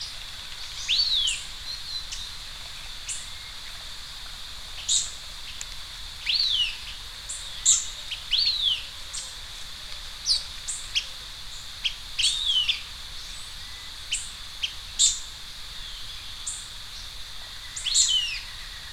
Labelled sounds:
Long-tailed Tyrant (Colonia colonus)
- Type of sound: call
- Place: Carmo road, Rio de Janeiro, Brazil
- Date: 2004-07-28 08:30
- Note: ID certainty 100%. (Archiv. tape 325 side B track 3 seq. B)